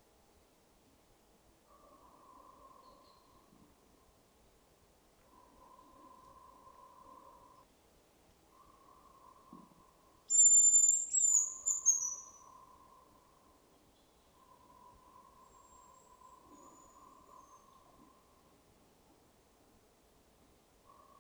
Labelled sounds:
Hazel Grouse (Tetrastes bonasia)
- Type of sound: song